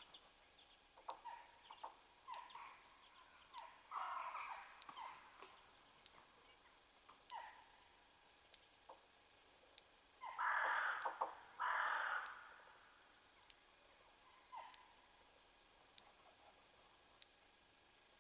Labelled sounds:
Great Spotted Woodpecker (Dendrocopos major)